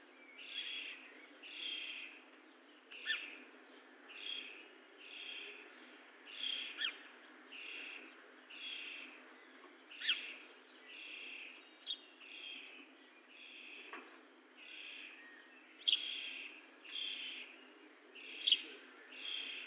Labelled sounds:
House Sparrow (Passer domesticus)